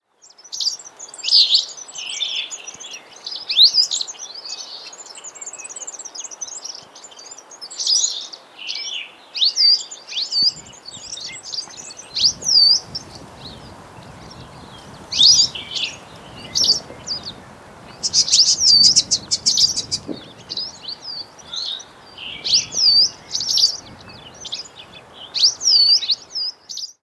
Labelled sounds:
Streaky-headed Seedeater (Crithagra gularis)
- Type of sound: song
- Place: Heidelberg, South Cape DC, Western Cape, South Africa
- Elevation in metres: 20
- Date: 2018-03-21 17:00
- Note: Calling from telephone wire on outskirts of town